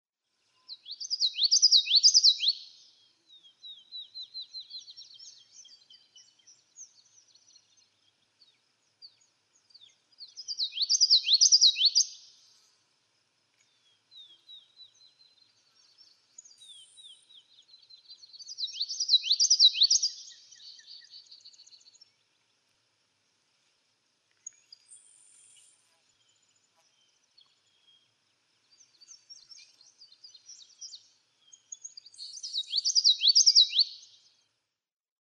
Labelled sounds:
Common Yellowthroat (Geothlypis trichas)
- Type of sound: song
- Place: Green Lakes, Syracuse, NY, United States
- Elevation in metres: 50
- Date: 2008-06-10